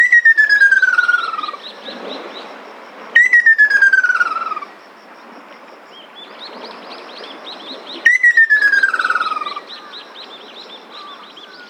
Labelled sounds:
Ruddy Kingfisher (Halcyon coromanda)
- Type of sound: song
- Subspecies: bangsi
- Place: Tokashiki, Shimajiri District, Okinawa, Japan
- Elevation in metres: 30
- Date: 2019-05-11 06:45